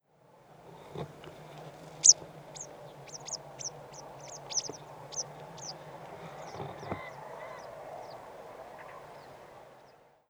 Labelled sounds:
Eastern Yellow Wagtail (Motacilla tschutschensis)
- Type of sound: flight call
- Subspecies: tschutschensis
- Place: Muraviovka Park, Russian Federation
- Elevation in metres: 120
- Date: 2016-05-22 17:13